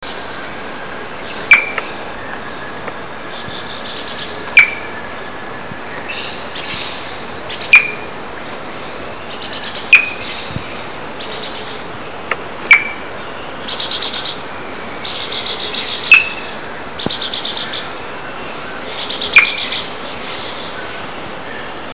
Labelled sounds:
Slaty Bristlefront (Merulaxis ater)
- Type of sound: call
- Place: Reserva Ecológica de Guapiaçu, RJ, Brazil
- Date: 2007-08-14 10:41